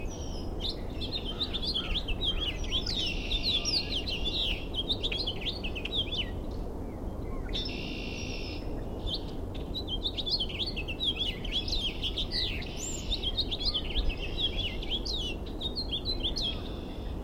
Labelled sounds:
House Finch (Haemorhous mexicanus)
- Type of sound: song
- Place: Ile Sainte-Hélène, Canada
- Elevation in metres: 10
- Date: 2015-03-31 10:00